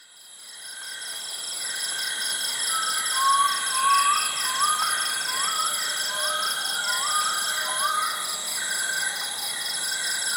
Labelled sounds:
Oriental Bay Owl (Phodilus badius)
- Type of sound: song
- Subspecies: badius
- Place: Taman Negara, Sungai Relau, Merapoh, Pahang, Malaysia
- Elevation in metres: 180
- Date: 2014-03-04 19:30
- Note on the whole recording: Insects & frogs in background